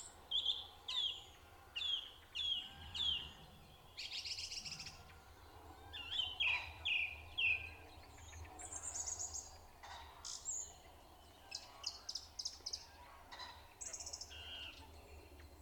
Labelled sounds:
Song Thrush (Turdus philomelos)